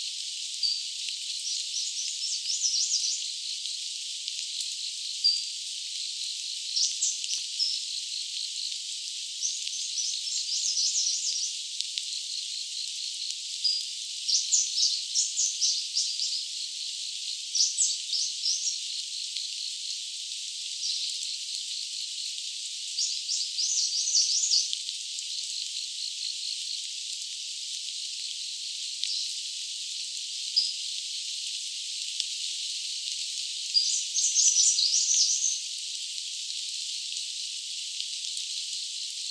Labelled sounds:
Hartert's Leaf Warbler (Phylloscopus goodsoni)
- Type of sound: song
- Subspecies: goodsoni
- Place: Zhanjiang Shi, Guangdong Sheng, China
- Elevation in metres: 30
- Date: 2018-11-28 08:00
- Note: same recording as XC446409, but foreground and background species swapped; the bird singing is a Hartert's Leaf Warbler, based on known breeding distribution; the series of single note calls at 5 KHz is a presumed Sakhalin Leaf Warbler; recorded with a mobile phone